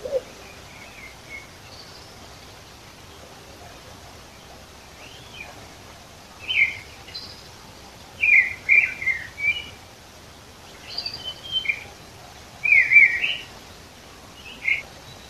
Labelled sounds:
Eurasian Collared Dove (Streptopelia decaocto)